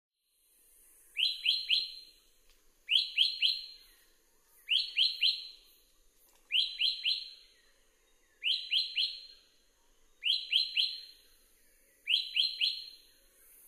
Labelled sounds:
Dusky Long-tailed Cuckoo (Cercococcyx mechowi)